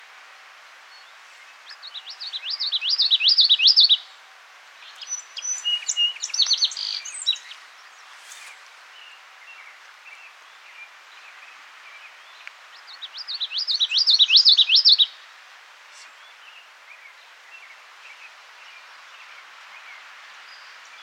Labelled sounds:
Common Yellowthroat (Geothlypis trichas)
- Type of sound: song
- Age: adult
- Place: Parc national Forillon (secteur Grande-Grave), Gaspé, Québec, Canada
- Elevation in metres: 80
- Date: 2023-06-19 10:00